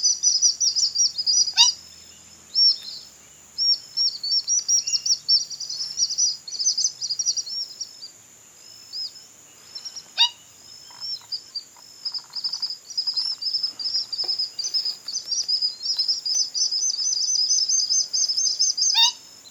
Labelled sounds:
Least Grebe (Tachybaptus dominicus)